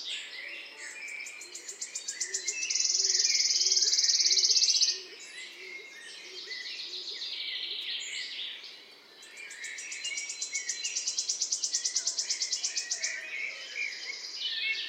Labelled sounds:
Wood Warbler (Phylloscopus sibilatrix)
- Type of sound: song